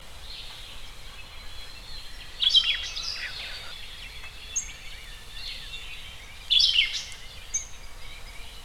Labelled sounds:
Orange-billed Nightingale-Thrush (Catharus aurantiirostris)
- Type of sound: song
- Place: El Jacal de San Antonio area, Colima, Mexico
- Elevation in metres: 1000
- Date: 2002-03-27 06:00